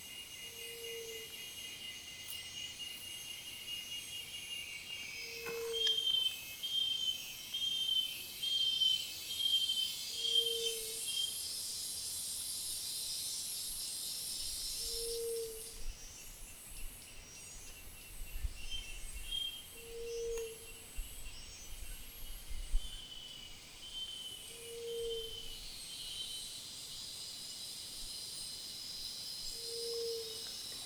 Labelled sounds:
Grey-fronted Dove (Leptotila rufaxilla)
- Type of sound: song
- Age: adult
- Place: Cidelândia, Reserva da Suzano, Maranhão: BR, Brazil
- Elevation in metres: 320
- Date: 2022-12-03 12:52
- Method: in the hand